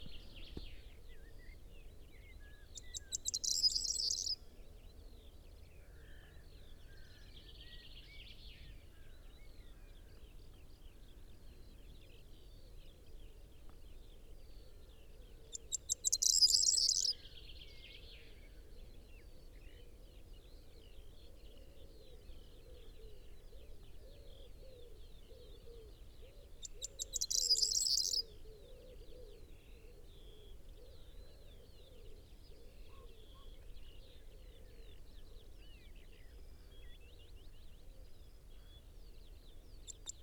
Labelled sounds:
Corn Bunting (Emberiza calandra)
- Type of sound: song
- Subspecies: calandra
- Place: Ryedale District (near Weaverthorpe), North Yorkshire, England, United Kingdom
- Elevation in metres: 120
- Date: 2020-06-02 07:28